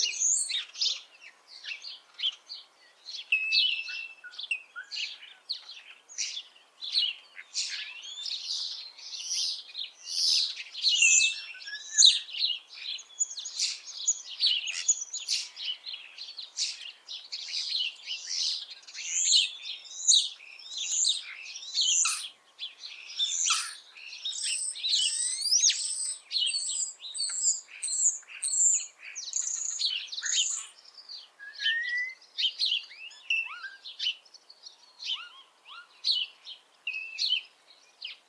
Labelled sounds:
Common Starling (Sturnus vulgaris)